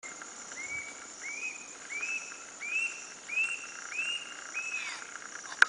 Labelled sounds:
Grey-hooded Attila (Attila rufus)
- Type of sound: song
- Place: Bairro do Guaraú, Peruíbe-SP, Brazil
- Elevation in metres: 0
- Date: 2008-02-02 10:54